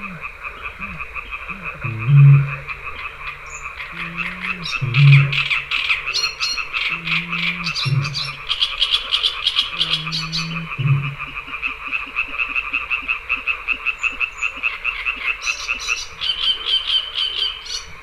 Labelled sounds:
Great Reed Warbler (Acrocephalus arundinaceus)
- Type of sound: song